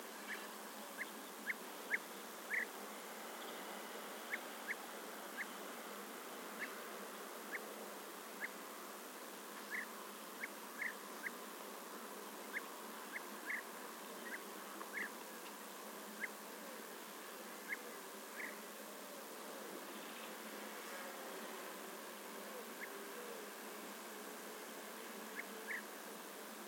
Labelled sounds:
European Bee-eater (Merops apiaster)
- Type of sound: flight call
- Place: Harelbeke, West-Vlaanderen, Vlaams Gewest, Belgium
- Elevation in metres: 20
- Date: 2015-08-08 16:00
- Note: Flight calls of a very rare breeding birds in Belgium. Why these birds have choosen this urban environnemt with only a few pile of soil? Birds were quite far, noisy environement, a lot of photographs less than 50 mt from the nest. Telinga Pro 5